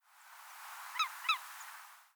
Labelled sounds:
Andean Lapwing (Vanellus resplendens)
- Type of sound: alarm call, call
- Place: Visviri, Chile
- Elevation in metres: 4100
- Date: 2019-08-02 10:00